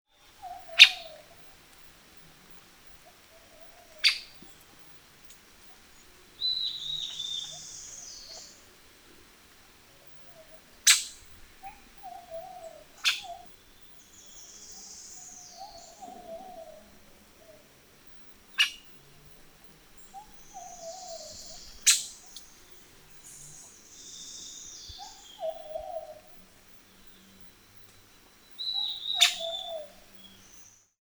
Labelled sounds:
Chestnut-crowned Gnateater (Conopophaga castaneiceps)
- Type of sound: call
- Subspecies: castaneiceps
- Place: Wildsumaco, 5km NW Guagua Sumaco, Napo, Ecuador
- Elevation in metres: 1450
- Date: 2011-02-04 7:10